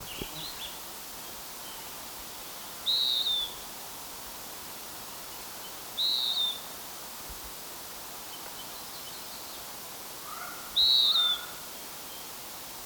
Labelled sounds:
Western Wood Pewee (Contopus sordidulus)
- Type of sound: song
- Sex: female
- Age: juvenile
- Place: Fire Brand Pass trail, GNP, Glacier County, Montana, United States
- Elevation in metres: 1600
- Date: 2017-07-09 12:37